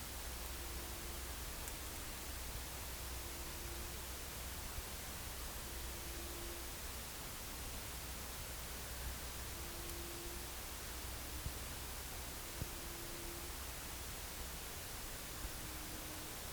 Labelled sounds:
Yellow-legged Buttonquail (Turnix tanki)
- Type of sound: song